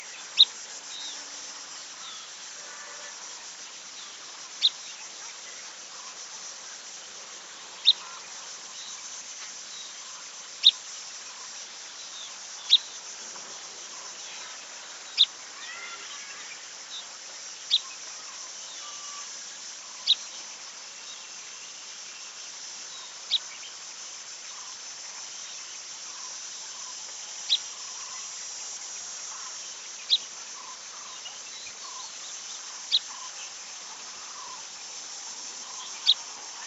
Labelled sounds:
Long-billed Pipit (Anthus similis)
- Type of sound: call
- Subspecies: similis
- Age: juvenile
- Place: Nandi Hills, Chikballapur, Karnataka, India
- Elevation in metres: 1400
- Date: 2015-06-04 11:00